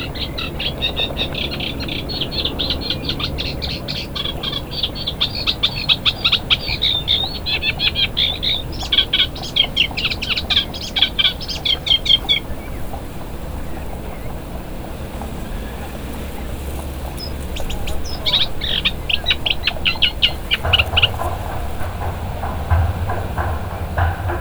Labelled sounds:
Eurasian Reed Warbler (Acrocephalus scirpaceus)
- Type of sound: song